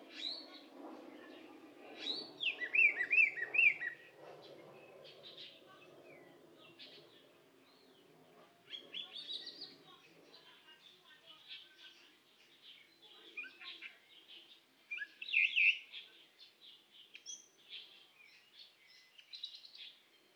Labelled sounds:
Chinese Blackbird (Turdus mandarinus)
- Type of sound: song